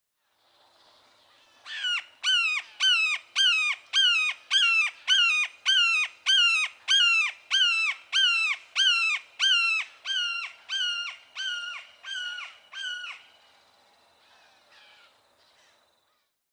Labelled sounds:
Red-shouldered Hawk (Buteo lineatus)
- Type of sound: call
- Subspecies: extimus
- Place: Flamingo Campground, Everglades National Park, Florida, United States
- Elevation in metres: 0
- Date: 2014-01-26 06:56
- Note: perch high on top of dead tree on edge of campground